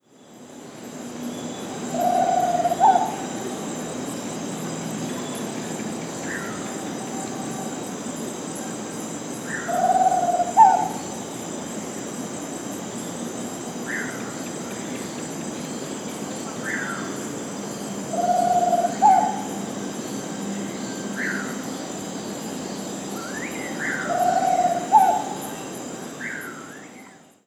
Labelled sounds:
Tropical Screech Owl (Megascops choliba)
- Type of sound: song
- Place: Corregimiento de Bejuco, Chame, Panamá, Panama
- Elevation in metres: 40
- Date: 2020-03-08 19:00